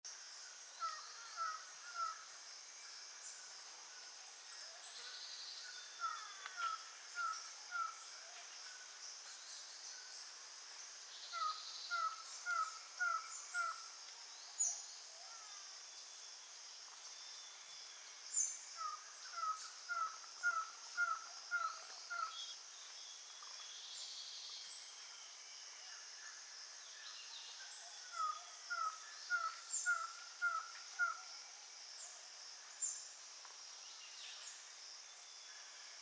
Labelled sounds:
White-shouldered Antshrike (Thamnophilus aethiops)
- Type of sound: song
- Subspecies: kapouni
- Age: adult
- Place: below Sadiri Lodge, Bolivia
- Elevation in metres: 500
- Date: 2023-11-07 06:36
- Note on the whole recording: not seen; singing from low in disturbed secondary next to primary forest